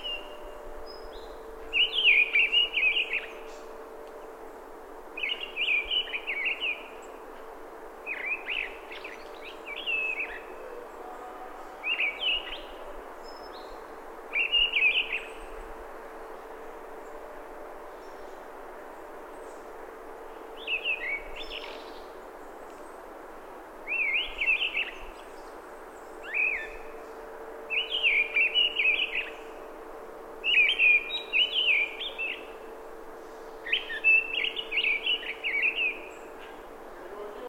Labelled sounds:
Mistle Thrush (Turdus viscivorus)
- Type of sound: song